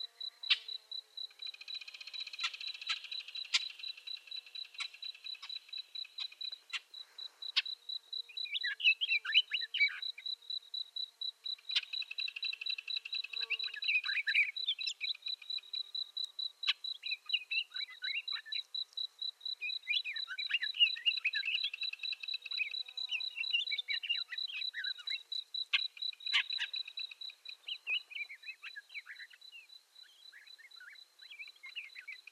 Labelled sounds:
Scott's Oriole (Icterus parisorum)